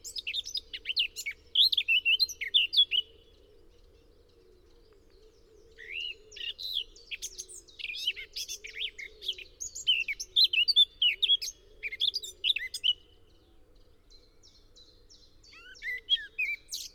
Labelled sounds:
Eurasian Blackcap (Sylvia atricapilla)
- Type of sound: song